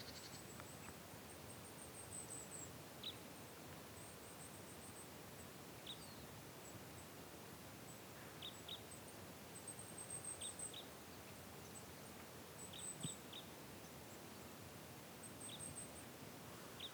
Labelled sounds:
Red Crossbill (Loxia curvirostra)